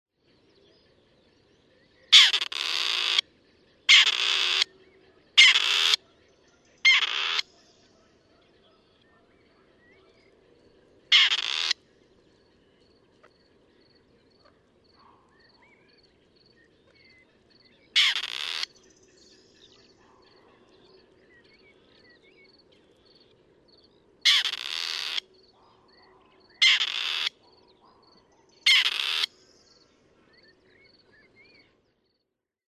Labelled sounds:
Grey Partridge (Perdix perdix)
- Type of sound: call
- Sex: female
- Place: Powiat łowicki, województwo łódzkie, Poland
- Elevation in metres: 80
- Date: 2019-05-23 20:00